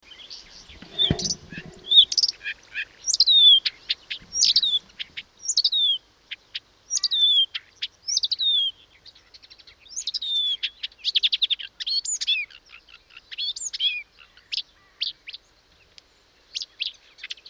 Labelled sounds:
Blyth's Reed Warbler (Acrocephalus dumetorum)
- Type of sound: song
- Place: Kolka, Kolka parish, Talsi Municipality, Latvia
- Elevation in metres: 10
- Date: 2023-05-26 16:30